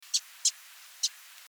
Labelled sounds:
Wilson's Warbler (Cardellina pusilla)
- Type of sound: call
- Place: Lafayette, Boulder, Colorado, United States
- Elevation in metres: 1600
- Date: 2015-09-27 07:59